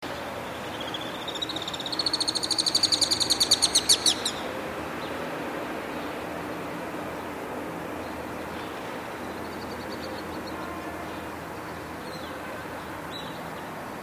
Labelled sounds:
Alpine Swift (Tachymarptis melba)
- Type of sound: calls of passing bird
- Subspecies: melba
- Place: Galata, Istanbul, Turkey
- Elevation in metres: 80
- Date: 2007-04-25